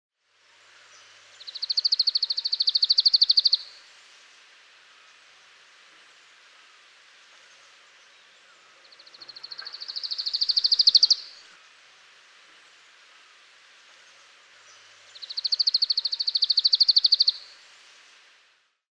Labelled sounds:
Sikkim Treecreeper (Certhia discolor)
- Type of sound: song
- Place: Eagle Nest, Lama camp area, Arrunachal Pradesh, India
- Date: 2018-03-29 17:00